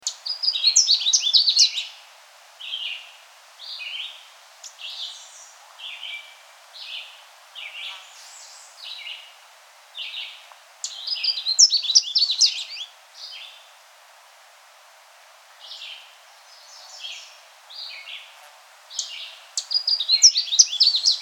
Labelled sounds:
Canada Warbler (Cardellina canadensis)
- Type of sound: song
- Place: Tettagouche SP, Lake Co., Minnesota, United States
- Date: 2007-06-11 17:00